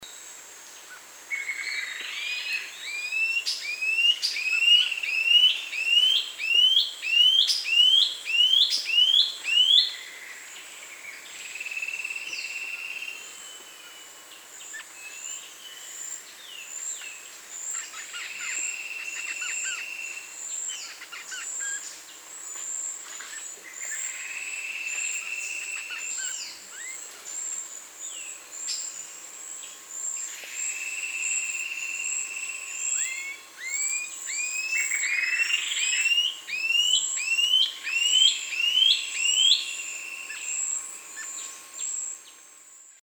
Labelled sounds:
Grey Antwren (Myrmotherula menetriesii)
- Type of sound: song
- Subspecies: omissa
- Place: Pousada Thaimaçu. Rio São Benedito, Brazil
- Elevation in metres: 250
- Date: 2003-04-13 09:22